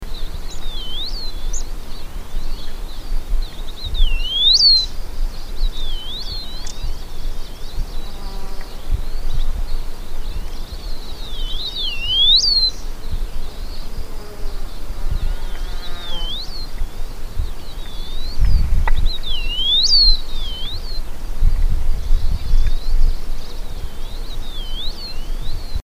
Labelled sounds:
Aberrant Bush Warbler (Horornis flavolivaceus)
- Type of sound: song
- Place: Tang Jia He Nature Reserve, Sichuan, China
- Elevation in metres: 3500
- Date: 2012-06-18 07:50